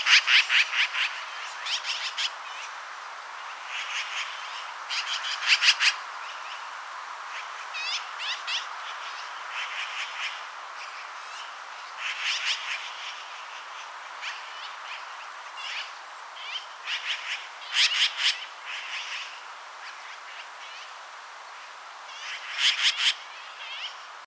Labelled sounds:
Yellow-billed Magpie (Pica nuttalli)
- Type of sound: call